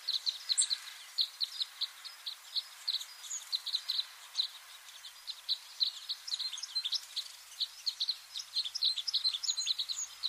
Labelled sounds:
Red Crossbill (Loxia curvirostra)